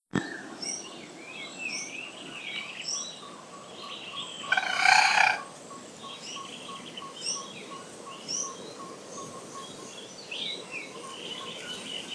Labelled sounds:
African Broadbill (Smithornis capensis)
- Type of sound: flight call
- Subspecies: cryptoleucus
- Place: Matutuíne District, Maputo, Mozambique
- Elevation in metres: 40
- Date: 2014-11-01 15:50